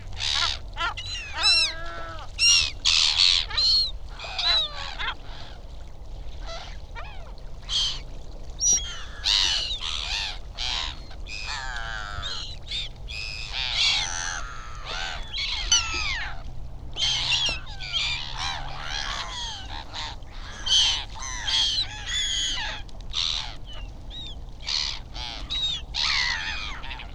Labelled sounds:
Black-headed Gull (Chroicocephalus ridibundus)
- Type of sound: Different vocalizations